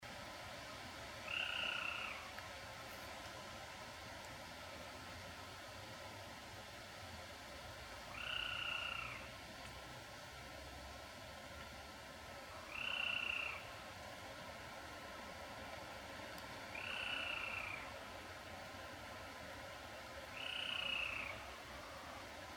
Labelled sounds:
Pale-bellied Tapaculo (Scytalopus griseicollis)